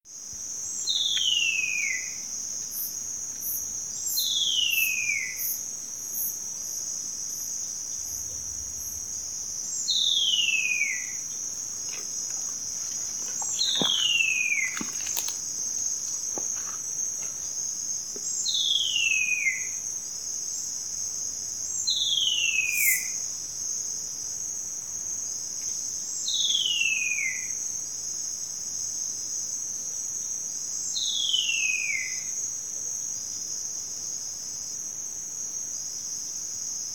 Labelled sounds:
White-breasted Wood Wren (Henicorhina leucosticta)
- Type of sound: song
- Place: Reserva Natural La Isla Escondida, Orito, Putumayo, Colombia
- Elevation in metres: 850
- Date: 2019-05-01 17:23
- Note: Very odd song